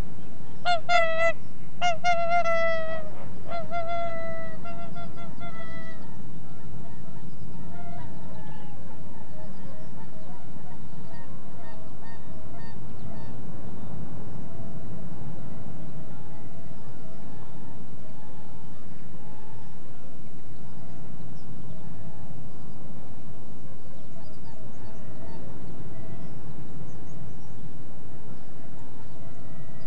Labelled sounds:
Whooper Swan (Cygnus cygnus)
- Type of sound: flight call